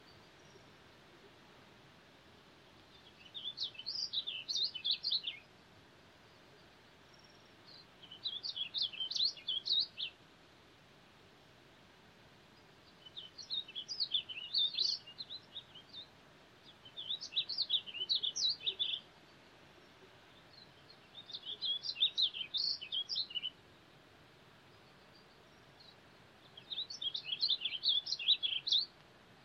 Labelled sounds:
Warbling Vireo (Vireo gilvus)
- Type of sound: song
- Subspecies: brewsteri
- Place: Lower Bell Canyon Reservoir, Salt Lake County, Utah, United States
- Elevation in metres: 1700
- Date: 2015-06-12 06:00